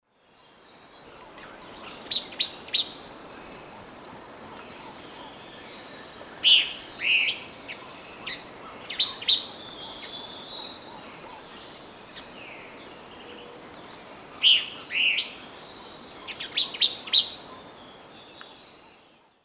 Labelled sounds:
Pacific Elaenia (Myiopagis subplacens)
- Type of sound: call
- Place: Loja: 2 km E of Macará, Ecuador
- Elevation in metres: 550